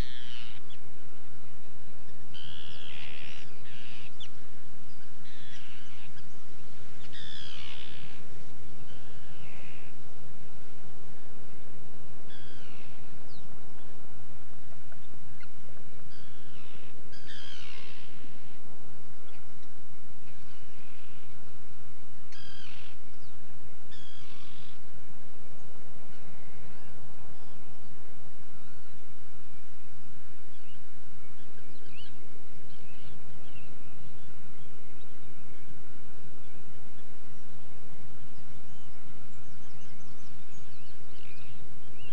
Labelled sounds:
Arctic Tern (Sterna paradisaea)
- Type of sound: flight call